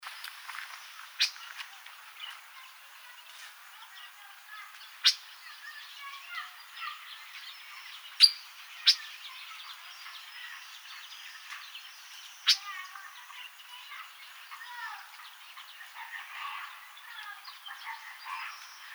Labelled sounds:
Black-necked Weaver (Ploceus nigricollis)
- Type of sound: call
- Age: adult
- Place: Coagri, Quinhámel, Biombo, Guinea-Bissau
- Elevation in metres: 10
- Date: 2020-03-13 18:00
- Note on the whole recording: Photo in eBird. Editing: High-pass filter, some amplification. Equipment: Olympus LS-12 digital recorder with Audio-Technica ATR 6550 shotgun